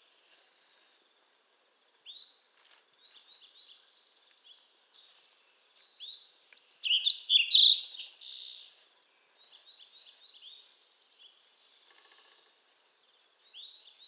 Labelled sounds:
Warbling Vireo (Vireo gilvus)
- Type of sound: song